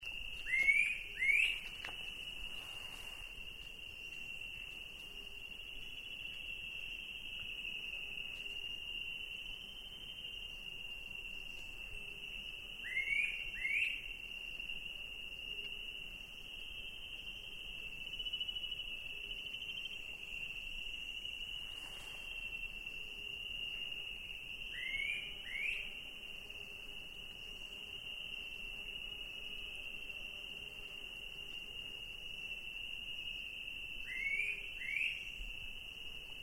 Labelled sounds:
Santa Marta Antpitta (Grallaria bangsi)
- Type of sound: song
- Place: San Lorenzo National Parks station, Santa Marta Mountains, Colombia
- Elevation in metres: 2150
- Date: 2013-06-25 07:00